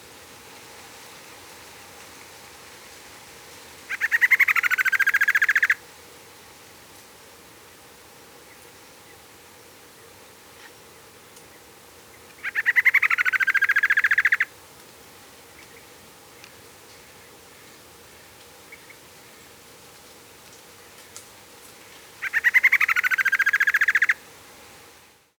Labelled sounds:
Pectoral Antwren (Herpsilochmus pectoralis)
- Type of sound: song